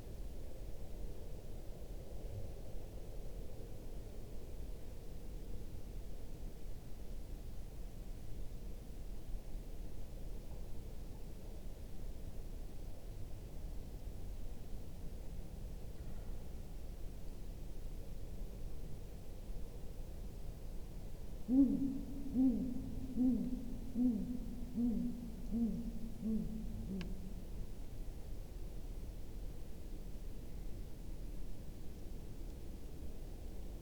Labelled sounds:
Great Grey Owl (Strix nebulosa)
- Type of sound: song